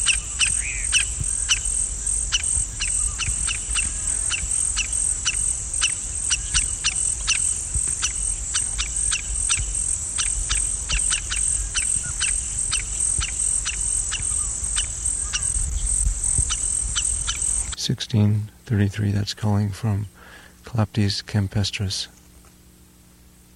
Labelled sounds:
Campo Flicker (Colaptes campestris)
- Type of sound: song